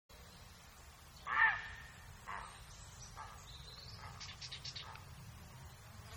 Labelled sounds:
Grey Heron (Ardea cinerea)
- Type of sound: flight call
- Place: río jándula, sierra de andújar, jaén, andalucía, Spain
- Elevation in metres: 240
- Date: 2017-10-23
- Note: Grabación realizada en bosque mediterráneo mixto que circunda un río y la presa de un embalse. Esta garza aparece todos los inviernos y se coloca en el mismo lugar